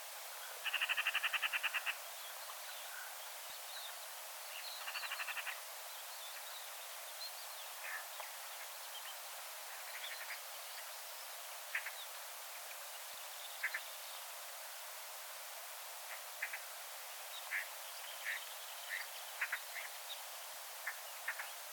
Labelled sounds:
Eurasian Magpie (Pica pica)
- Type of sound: call
- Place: Campo de Belchite (near Vinaceite), Teruel, Aragón, Spain
- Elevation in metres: 240
- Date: 2015-03-08 08:00